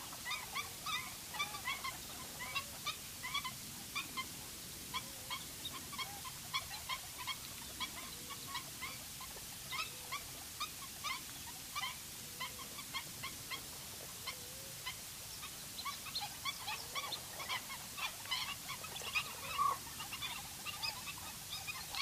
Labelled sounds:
Black-winged Stilt (Himantopus himantopus)
- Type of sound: call